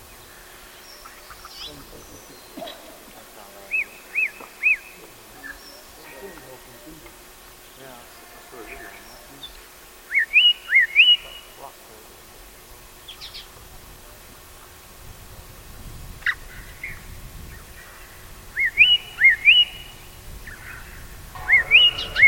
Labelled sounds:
Kessler's Thrush (Turdus kessleri)